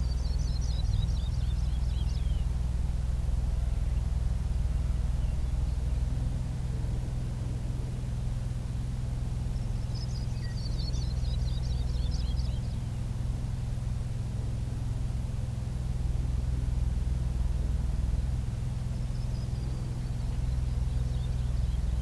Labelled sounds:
Sprague's Pipit (Anthus spragueii)
- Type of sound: song